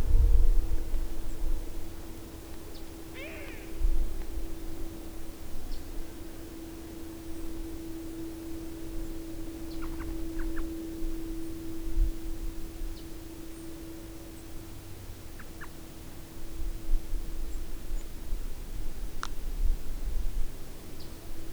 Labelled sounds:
Short-eared Owl (Asio flammeus)
- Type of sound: song
- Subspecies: bogotensis
- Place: Calacali, 1.5Km desde la "Y a Moraspungo, Hacienda grande Amarilla, Ecuador
- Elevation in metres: 3000
- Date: 2022-12-08 16:59